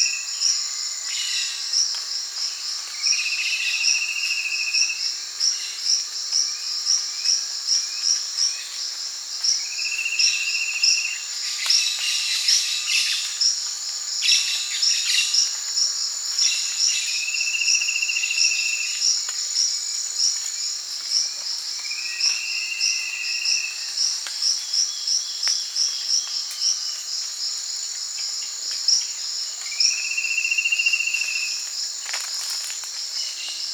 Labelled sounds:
Trilling Gnatwren (Ramphocaenus melanurus)
- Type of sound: song